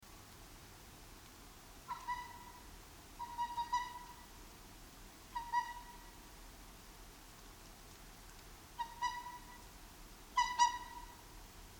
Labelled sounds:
Whooper Swan (Cygnus cygnus)
- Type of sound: flight call
- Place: Kallerö, Östhammar, Uppland, Sweden
- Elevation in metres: 10
- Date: 2015-04-11 08:00
- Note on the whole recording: Flying from right to left